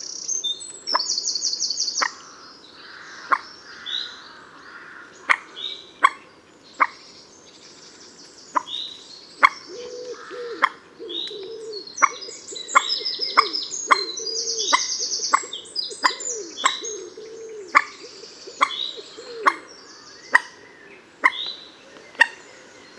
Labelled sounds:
Common Moorhen (Gallinula chloropus)
- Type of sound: call